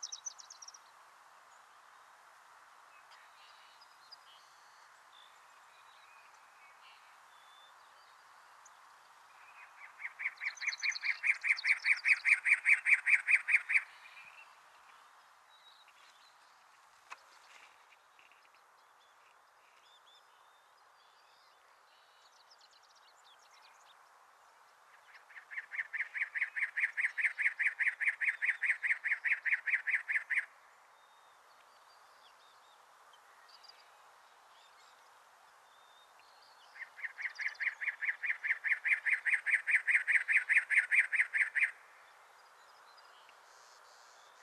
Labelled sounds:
Cactus Wren (Campylorhynchus brunneicapillus)
- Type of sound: song